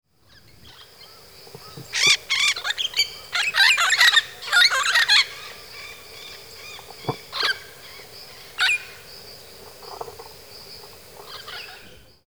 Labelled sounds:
Diademed Amazon (Amazona diadema)
- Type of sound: flight call
- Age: adult
- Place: Manaus, Manaus, Amazonas, Brazil
- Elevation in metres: 70
- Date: 2021-04-04 18:44
- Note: 3 individuals of Diademed Amazons flying through the old secondary terra firme forest, along with a couple of Red-bellied Macaws. They were flying in circles looking for a place to sleep for the night. A beautiful Brazilian endemic that is poorly known